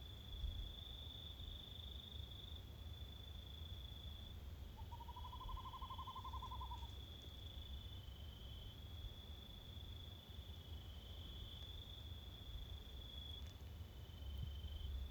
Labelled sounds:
Santa Marta Screech Owl (Megascops gilesi)
- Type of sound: feet song